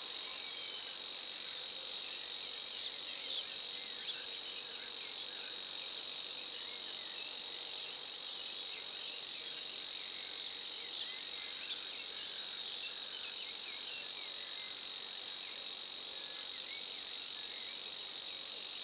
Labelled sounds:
Savi's Warbler (Locustella luscinioides)